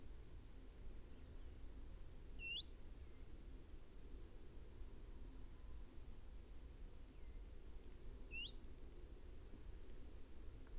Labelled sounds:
Willow Warbler (Phylloscopus trochilus)
- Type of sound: call
- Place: Ryedale District (near West Heslerton), North Yorkshire, England, United Kingdom
- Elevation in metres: 150
- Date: 2017-08-16 07:08